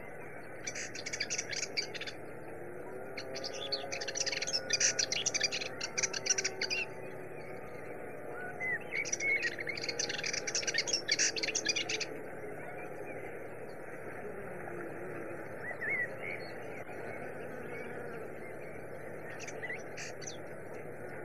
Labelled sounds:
Eastern Subalpine Warbler (Curruca cantillans)
- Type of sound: song